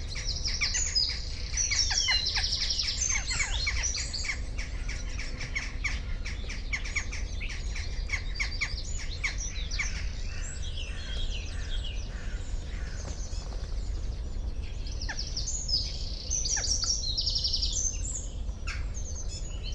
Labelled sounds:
Western Jackdaw (Coloeus monedula)
- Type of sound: call